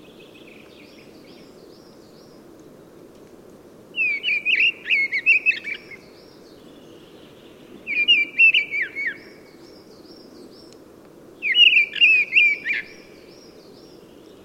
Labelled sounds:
Mistle Thrush (Turdus viscivorus)
- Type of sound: song